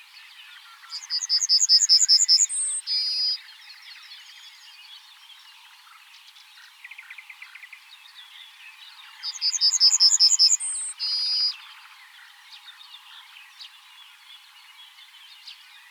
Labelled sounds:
Yellowhammer (Emberiza citrinella)
- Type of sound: song